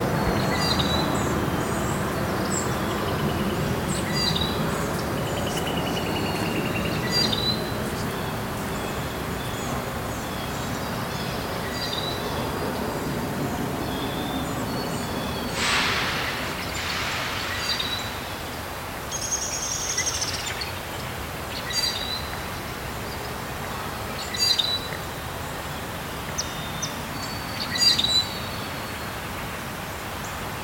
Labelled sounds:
Rusty Blackbird (Euphagus carolinus)
- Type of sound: song
- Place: Hawk Rise Sanctuary (near Linden), Union County, New Jersey, United States
- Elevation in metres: 0
- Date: 2020-04-29 07:00